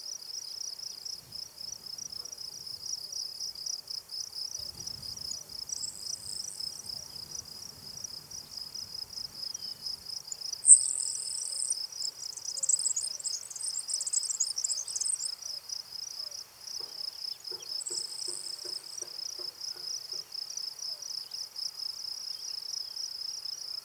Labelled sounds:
Grasshopper Sparrow (Ammodramus savannarum)
- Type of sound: song